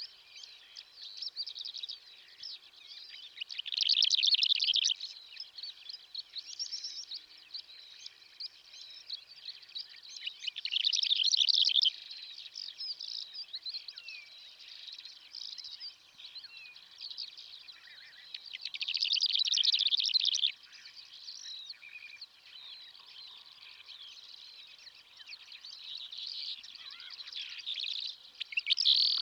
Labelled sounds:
Mediterranean Short-toed Lark (Alaudala rufescens)